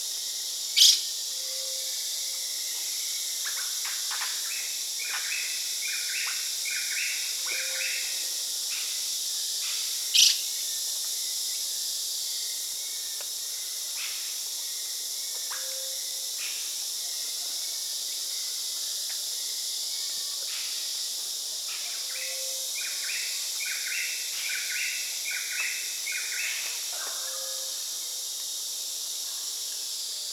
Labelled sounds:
Olivaceous Flatbill (Rhynchocyclus olivaceus)
- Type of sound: call
- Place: Atalaia do Norte, State of Amazonas, Brazil
- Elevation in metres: 80
- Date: 2019-01-12 08:30